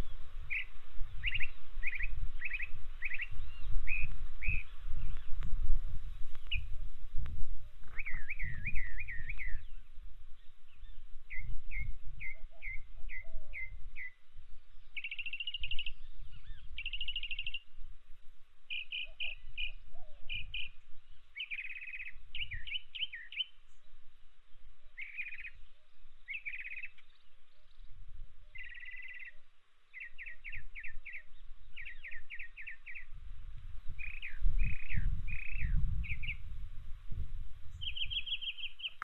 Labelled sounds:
Tropical Mockingbird (Mimus gilvus)
- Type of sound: song